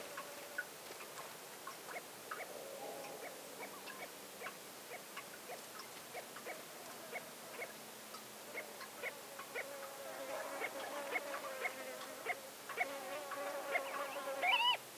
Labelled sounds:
Namaqua Sandgrouse (Pterocles namaqua)
- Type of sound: call